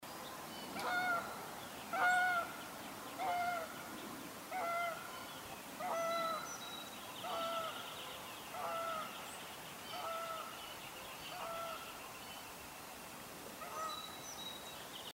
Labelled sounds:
Canada Goose (Branta canadensis)
- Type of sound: call
- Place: Cranberry Lake Park, Oakland County, Michigan, United States
- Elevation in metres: 300
- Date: 2016-04-13 08:00